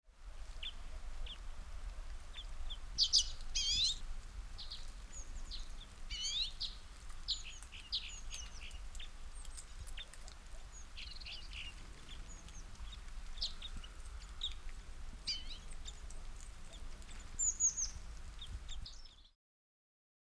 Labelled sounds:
Common Redpoll (Acanthis flammea)
- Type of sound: call, flight call
- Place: Gmina Lipowiec Kościelny, mławski, mazowieckie, Poland
- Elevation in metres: 170
- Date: 2017-01-19 10:30